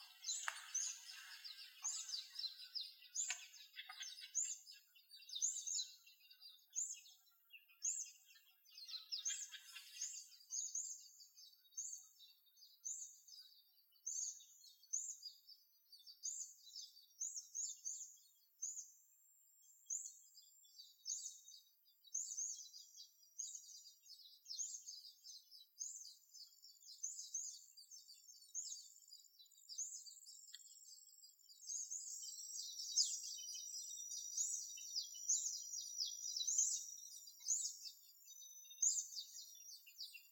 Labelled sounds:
Olive-backed Sunbird (Cinnyris jugularis)
- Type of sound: call